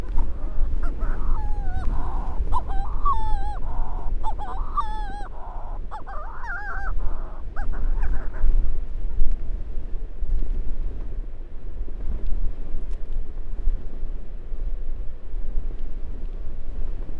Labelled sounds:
Manx Shearwater (Puffinus puffinus)
- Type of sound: call, song
- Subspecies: puffinus
- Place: Skokholm Island, Pembrokeshire, Wales, United Kingdom
- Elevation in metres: 30
- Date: 2016-05-19 23:26